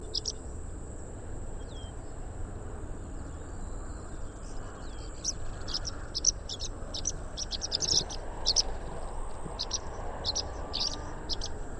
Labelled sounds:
Horned Lark (Eremophila alpestris)
- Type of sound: flight call
- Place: Aquila, Esperanza, Puebla, Mexico
- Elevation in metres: 2400
- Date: 2015-07-18 11:30
- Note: Highway in background